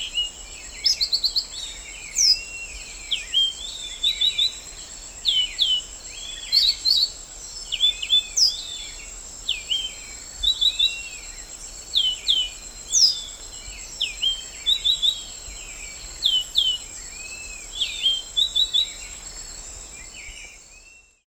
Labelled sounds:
Orange-bellied Euphonia (Euphonia xanthogaster)
- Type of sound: dawn song